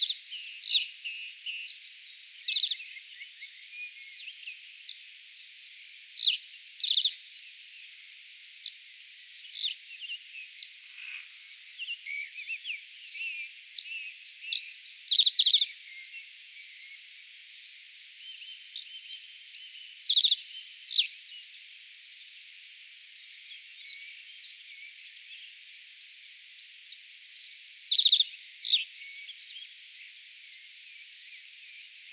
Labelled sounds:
Common Reed Bunting (Emberiza schoeniclus)
- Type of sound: song